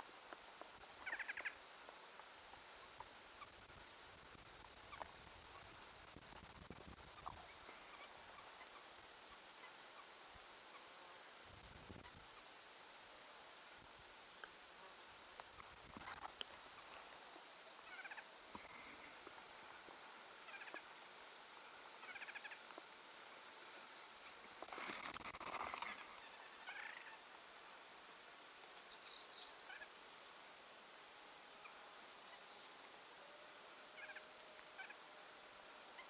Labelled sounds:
White-breasted Nuthatch (Sitta carolinensis)